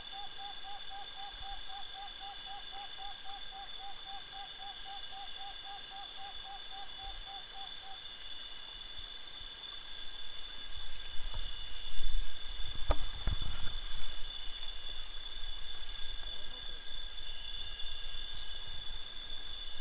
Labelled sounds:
Rufescent Screech Owl (Megascops ingens)
- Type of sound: song